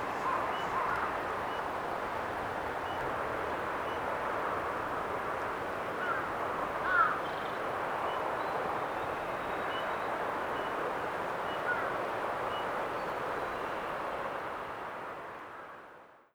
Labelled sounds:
Eurasian Bullfinch (Pyrrhula pyrrhula)
- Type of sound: call
- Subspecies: griseiventris
- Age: adult
- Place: Shunkunitai Nature Centre, Japan
- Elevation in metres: 20
- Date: 2023-12-18 09:30